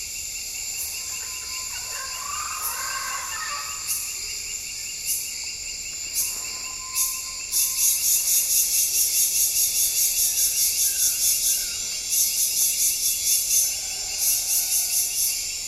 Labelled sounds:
White-throated Tinamou (Tinamus guttatus)
- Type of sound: song
- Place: Parque Ecológico de Gunma, Santa Bárbara do Pará, State of Pará, Brazil
- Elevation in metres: 40
- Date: 2015-02-06 06:30
- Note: in undisturbed primary forest, with Nargila Moura & Noah Strycker